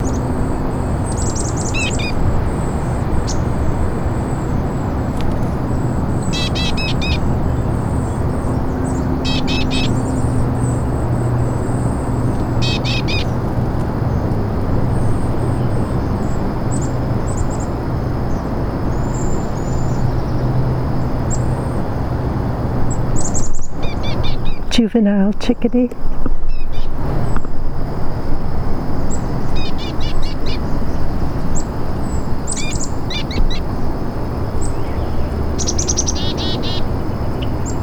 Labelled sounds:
Black-capped Chickadee (Poecile atricapillus)
- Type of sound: Train, call
- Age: adult, juvenile
- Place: North Shore Boat Launch, Wells Township (near Wells), Delta County, Michigan, United States
- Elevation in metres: 180
- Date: 2022-08-10 08:30
- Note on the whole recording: Unmodified recording. Juvenile making high-pitched thin calls, parents present and calling occasionally, all of them in a willow tree overhanging boardwalk where recordist was. Also in tree at least two Ruby-throated Hummingbirds (whose Eep calls can be heard at 2:49). After 1:40, there is a 20 second period when juvenile does not call, but it resumes at 2:08 and 2:24 and then becomes frequent again. The juvenile was nearly as large as the parents but had a grey breast and looked scruffy. There may have been more than one juvenile present -- as the birds kept moving around the tree, usually at least partly hidden by foliage